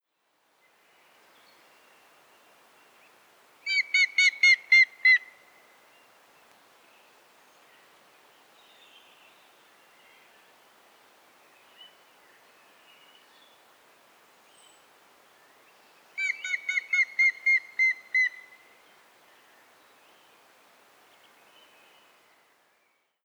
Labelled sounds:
Grey-headed Woodpecker (Picus canus)
- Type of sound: song
- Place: Väänikvere, Tartu, Tartu maakond, Estonia
- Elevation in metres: 60
- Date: 2021-04-02 06:30